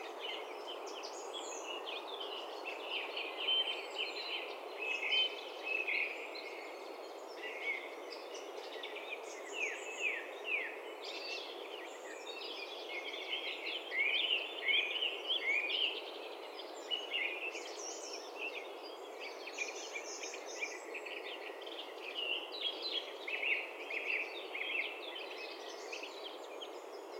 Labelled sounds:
Song Thrush (Turdus philomelos)
- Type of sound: song